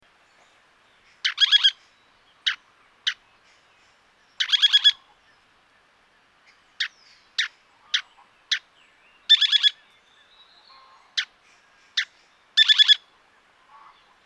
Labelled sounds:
Blackish-headed Spinetail (Synallaxis tithys)
- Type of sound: call
- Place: Jorupe reserve, east of Macará, Loja, Ecuador
- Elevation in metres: 700
- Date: 2013-01-24 09:00
- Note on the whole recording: calls from the same bird as in XC121078, given in response to playback of Peruvian Pygmy-Owl